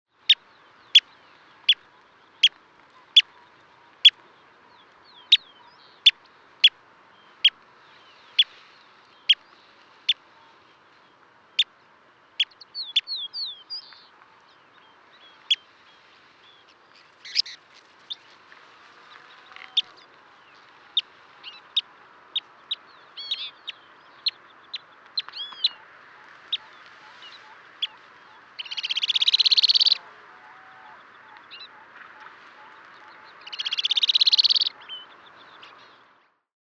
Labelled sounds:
Cordilleran Canastero (Asthenes modesta)
- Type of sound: call, song
- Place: Embalse El Yeso, Región Metropolitana, Chile
- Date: 2018-11-30 11:00